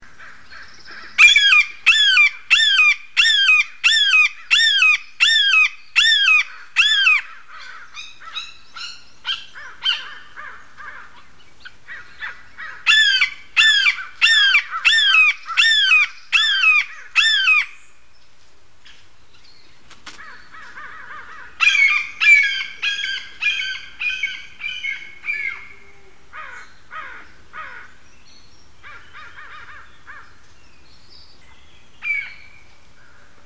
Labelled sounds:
Red-shouldered Hawk (Buteo lineatus)
- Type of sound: Call
- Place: El Chorro Regional Park, San Luis Obispo, CA, United States
- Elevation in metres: 96
- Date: 1998-03-14